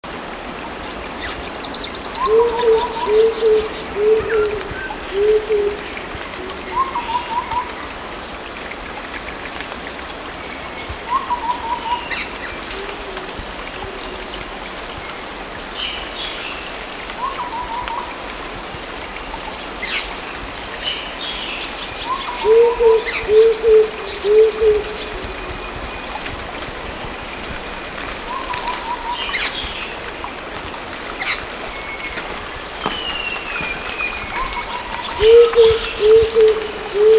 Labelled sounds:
Green-billed Coucal (Centropus chlororhynchos)
- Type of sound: song
- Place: Kudawa area, Sri Lanka
- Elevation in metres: 150
- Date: 2007-03-04 07:30
- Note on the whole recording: In creepers and vines in dense secondary vegetation. Above Koskulana Ganga river